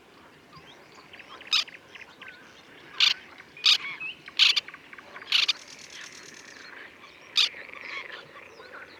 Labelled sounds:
White-winged Tern (Chlidonias leucopterus)
- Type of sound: call
- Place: Nagļi, Nagļu pagasts, Latvia
- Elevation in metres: 90
- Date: 2007-05-29 20:35